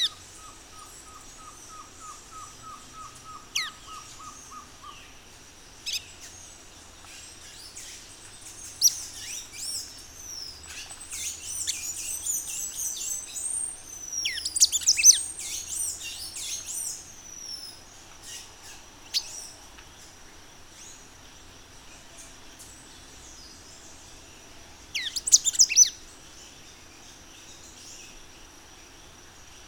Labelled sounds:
White-lored Euphonia (Euphonia chrysopasta)
- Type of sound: call